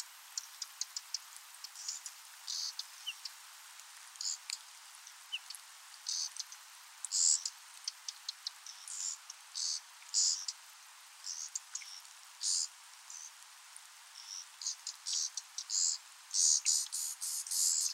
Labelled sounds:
Whinchat (Saxicola rubetra)
- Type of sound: call, song
- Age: adult
- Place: Lümanda vald, Saaremaa, Estonia
- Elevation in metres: 0
- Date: 2017-06-30 19:28
- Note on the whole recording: Calls fledgelings and adult. Recorded from webcam Beaver (Kobras), Lümanda vald, Saaremaa, Estonia